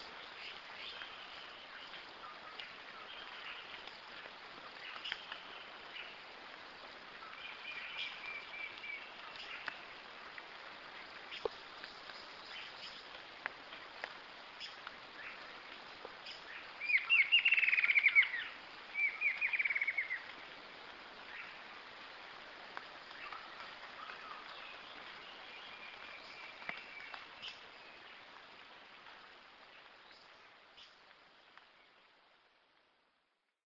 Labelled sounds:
Rufous-margined Antwren (Herpsilochmus rufimarginatus)
- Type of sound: song